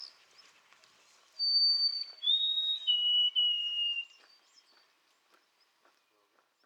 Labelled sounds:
White-throated Sparrow (Zonotrichia albicollis)
- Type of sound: song
- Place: Arrondissement de Saint-Claude (near Les Bouchoux), Jura, Bourgogne-Franche-Comté, France
- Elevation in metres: 900
- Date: 2022-06-04 15:00